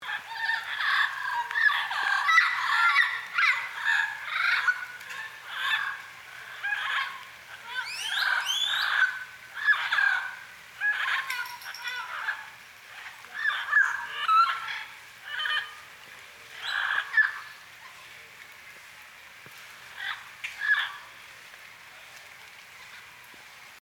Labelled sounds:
Yellow-crowned Amazon (Amazona ochrocephala)
- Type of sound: call
- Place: Cartagena, Provincia de Cartagena, Bolívar, Colombia
- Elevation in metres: 10
- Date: 2019-10-14 05:30
- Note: About 20m away in urban park